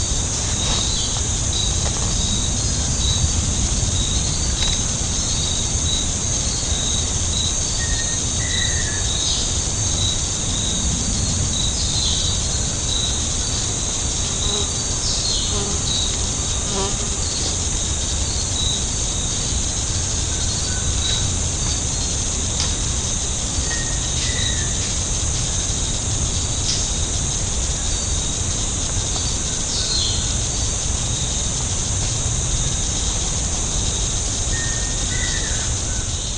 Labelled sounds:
Black-faced Antthrush (Formicarius analis)
- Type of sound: song